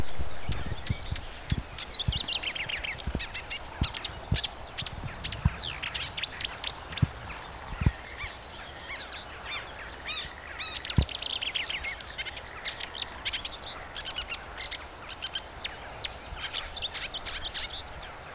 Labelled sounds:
Marsh Warbler (Acrocephalus palustris)
- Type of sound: song
- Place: Gedser, Kroghage, Denmark
- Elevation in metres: 4
- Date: 2010-06-05 06:23